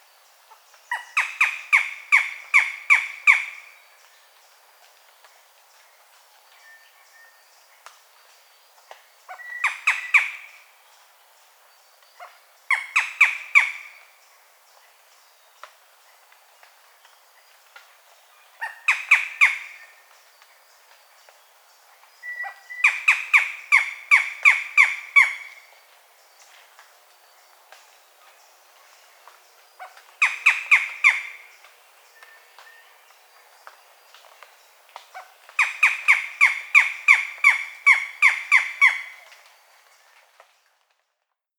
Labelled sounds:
Barred Forest Falcon (Micrastur ruficollis)
- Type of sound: call
- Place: Septimo Paraiso, Mindo, Pichincha, Ecuador
- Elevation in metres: 1400
- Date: 2017-09-23 09:30